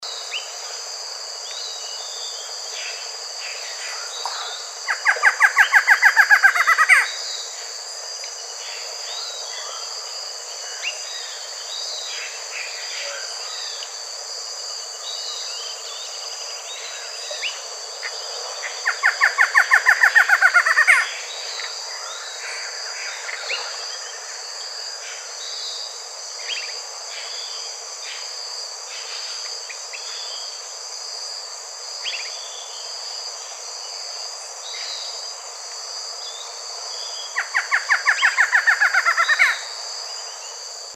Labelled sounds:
Barred Antshrike (Thamnophilus doliatus)
- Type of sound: song
- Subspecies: radiatus
- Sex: male
- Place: Tapauá, Amazonas, Brazil
- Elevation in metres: 70
- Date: 2012-08-09 10:00